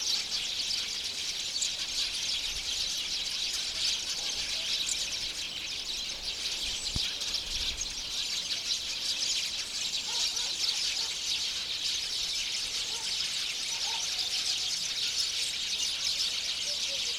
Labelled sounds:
Eurasian Tree Sparrow (Passer montanus)
- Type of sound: song